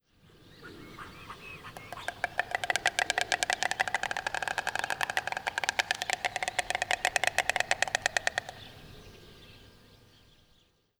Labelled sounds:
White Stork (Ciconia ciconia)
- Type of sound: call, duet
- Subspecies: ciconia
- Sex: female, male
- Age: adult, nestling
- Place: Novovolodymyrivka, Yelanets'kyi district, Mykolaivs'ka oblast, Ukraine
- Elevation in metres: 80
- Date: 2023-06-10 13:30
- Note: Лето